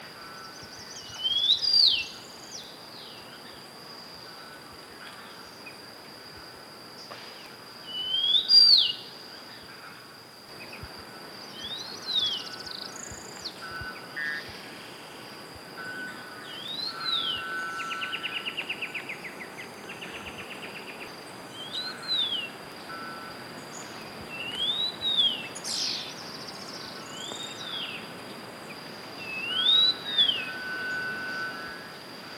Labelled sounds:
Tepui Vireo (Vireo sclateri)
- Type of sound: song
- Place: Upper escalera, Bolivar, Venezuela
- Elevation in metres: 1000
- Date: 2002-08-01 09:00
- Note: ID certainty 100%. (Archiv. tape 157 side B track 4 seq. B)